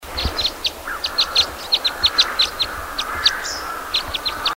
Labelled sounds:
Red Crossbill (Loxia curvirostra)
- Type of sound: flight call
- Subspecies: himalayensis
- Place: Forest above Jakar Dzong, Bumthang, Bhutan
- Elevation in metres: 2700
- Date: 2012-11-04 13:00
- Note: Several birds in flight over pine and fir forest, not seen